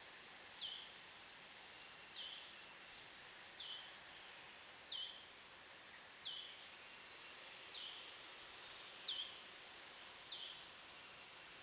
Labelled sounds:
Golden-cheeked Warbler (Setophaga chrysoparia)
- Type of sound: song